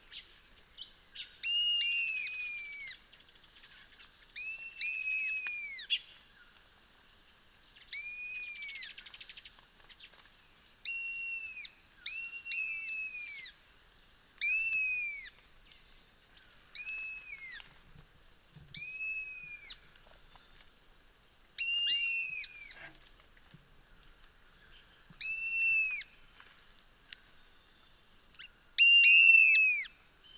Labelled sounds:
Rusty-margined Flycatcher (Myiozetetes cayanensis)
- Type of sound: song